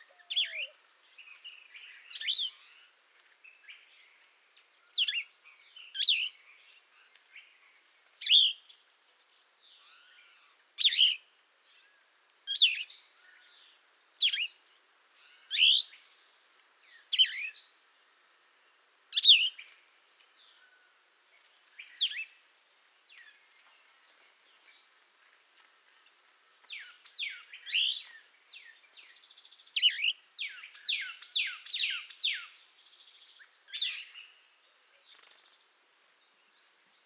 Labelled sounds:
Cassin's Vireo (Vireo cassinii)
- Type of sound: song